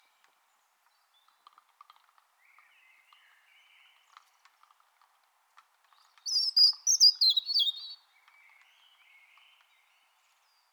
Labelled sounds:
European Robin (Erithacus rubecula)
- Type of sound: song
- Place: Puurs Hof Ten Berg (near Puurs-Sint-Amands), Antwerpen, Vlaams Gewest, Belgium
- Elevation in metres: 0
- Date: 2023-01-08 07:10